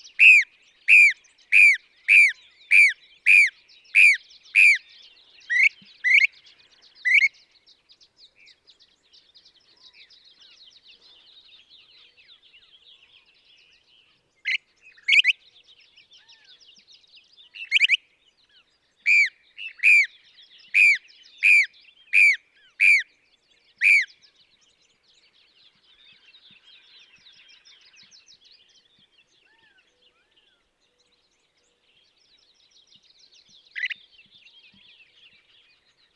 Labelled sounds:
Brown-crested Flycatcher (Myiarchus tyrannulus)
- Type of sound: call